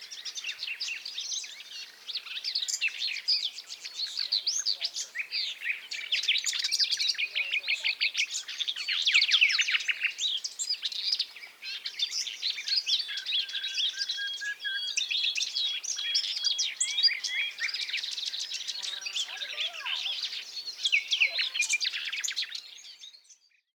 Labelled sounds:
Common Whitethroat (Curruca communis)